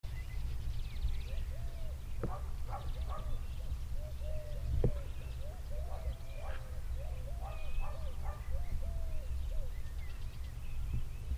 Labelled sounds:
Eurasian Collared Dove (Streptopelia decaocto)
- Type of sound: song
- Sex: male
- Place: lora del río, sevilla, andalucía, Spain
- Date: 2014-03-15
- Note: Two male singing. Birds far. Mediterranean mixed forest with Pinus Pinea, Olea Europaea and Quercus Spp, with much bush of Mirtus Comunis, Cistus Spp and another species. Dos machos cantando, bastante lejanos. Bosque mediterráneo de pinos, olivos y encinas con abundante matorral de mirto, jara y otras especies